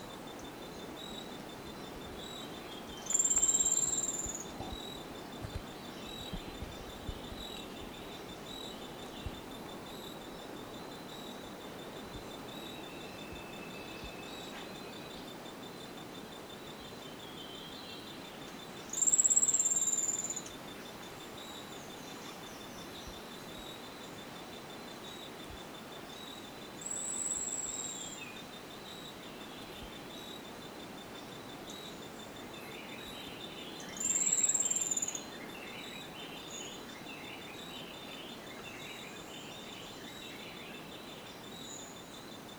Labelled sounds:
Olivaceous Piculet (Picumnus olivaceus)
- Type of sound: song